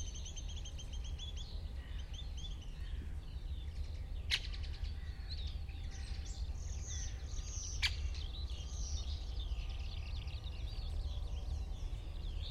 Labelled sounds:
Great Spotted Woodpecker (Dendrocopos major)
- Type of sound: call